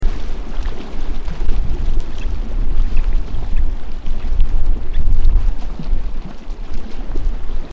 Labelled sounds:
Silvery Grebe (Podiceps occipitalis)
- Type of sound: call
- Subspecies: juninensis
- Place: Laguna Mica, Hacienda Antisana, Border of Pichincha & Napo provinces, Ecuador
- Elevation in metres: 3900
- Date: 2009-01-21 15:00
- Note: natural vocalization one of two birds near shore